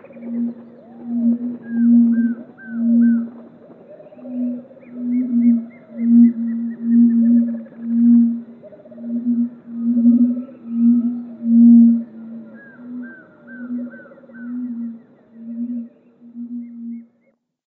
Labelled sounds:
Red-ruffed Fruitcrow (Pyroderus scutatus)
- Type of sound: song